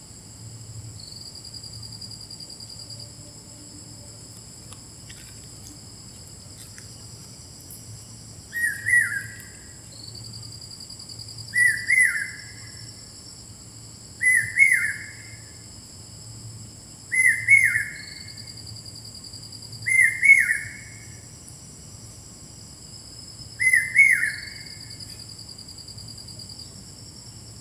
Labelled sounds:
Common Hawk-Cuckoo (Hierococcyx varius)
- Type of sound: call